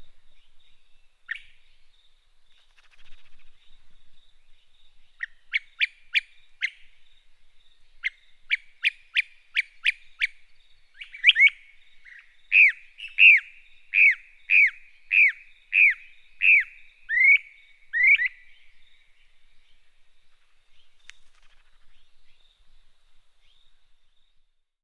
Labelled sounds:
Brown-crested Flycatcher (Myiarchus tyrannulus)
- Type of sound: song